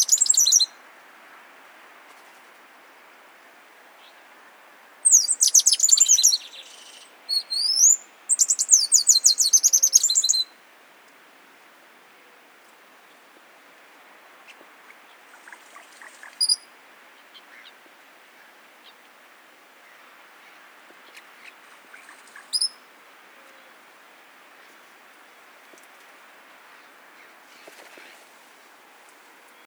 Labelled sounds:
Shiny Cowbird (Molothrus bonariensis)